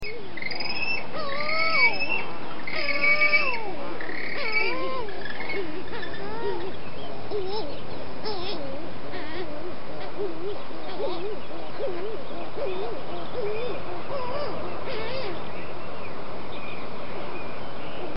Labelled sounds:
Yellow-eyed Penguin (Megadyptes antipodes)
- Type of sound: song
- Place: Katiki Point, Otago, New Zealand
- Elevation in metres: 20
- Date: 2004-11-28
- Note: shortly after dark in breeding colony